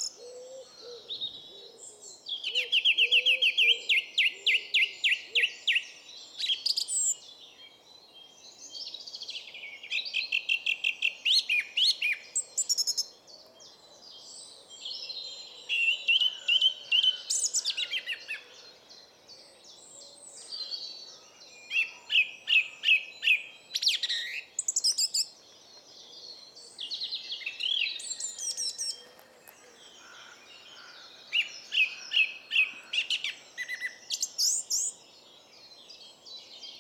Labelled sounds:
Song Thrush (Turdus philomelos)
- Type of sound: song